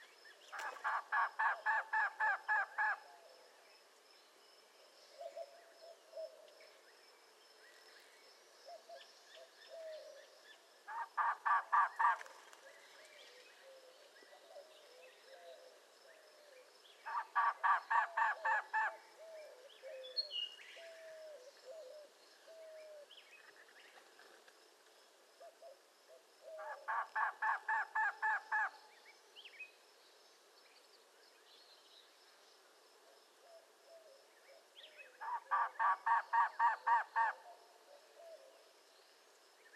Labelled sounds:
Elegant Trogon (Trogon elegans)
- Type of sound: song